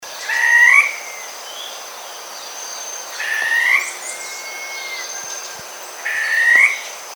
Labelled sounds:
Ruddy Foliage-gleaner (Clibanornis rubiginosus)
- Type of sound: song
- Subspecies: nigricauda
- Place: Rio Silanche, Pedro Vicente Maldonado, Pichincha, Ecuador
- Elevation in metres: 400
- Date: 2001-07-12 07:30